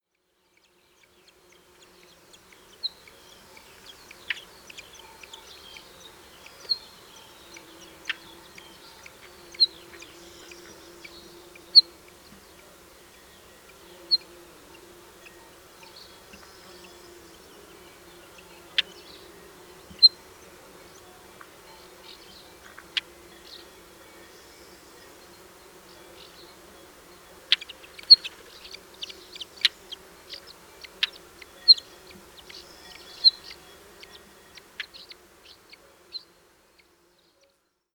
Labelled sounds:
Northern Wheatear (Oenanthe oenanthe)
- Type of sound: call
- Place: Branchetto, Lessinia, Verona, Veneto, Italy
- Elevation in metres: 1500
- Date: 2015-06-26 18:00